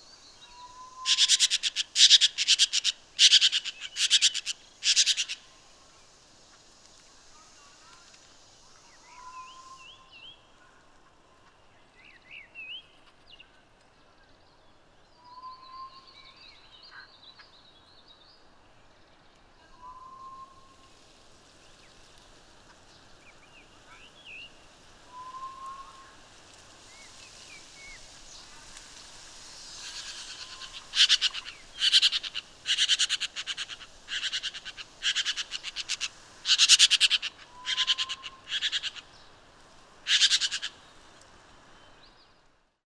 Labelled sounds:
Red-billed Blue Magpie (Urocissa erythroryncha)
- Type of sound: call